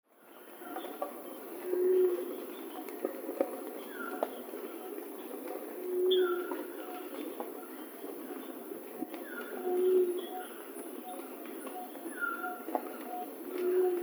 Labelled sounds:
White-throated Quail-Dove (Zentrygon frenata)
- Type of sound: song
- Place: Reserva Las Tangaras, Mindo, Pichincha, Ecuador
- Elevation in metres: 1400
- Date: 2013-12-13 06:56